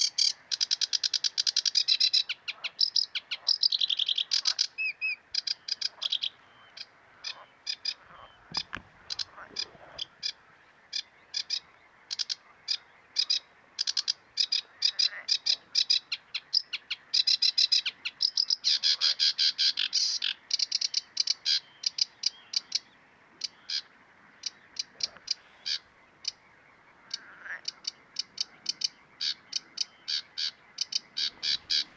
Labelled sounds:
Sedge Warbler (Acrocephalus schoenobaenus)